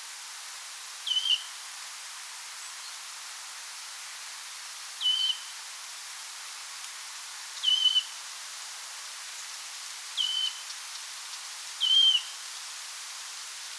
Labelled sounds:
Wood Warbler (Phylloscopus sibilatrix)
- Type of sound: call